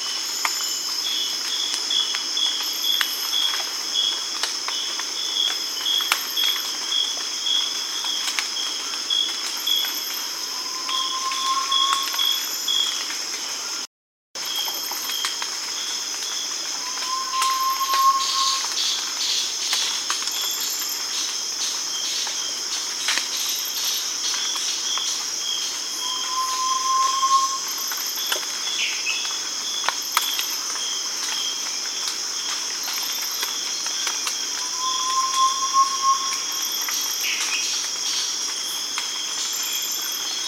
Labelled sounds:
Tapajos Antpitta (Myrmothera subcanescens)
- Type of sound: song